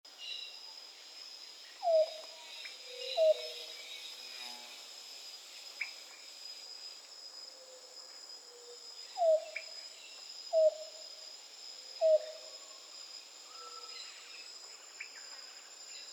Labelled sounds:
Amazonian Antpitta (Hylopezus berlepschi)
- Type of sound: song
- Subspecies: berlepschi
- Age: adult
- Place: below Sadiri Lodge, Bolivia
- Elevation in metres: 500
- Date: 2023-11-05 09:25
- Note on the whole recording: not seen; on or near the ground in dense shrubbery in roadside light gap in disturbed forest; interval shortened at 2:28 from 0950 hours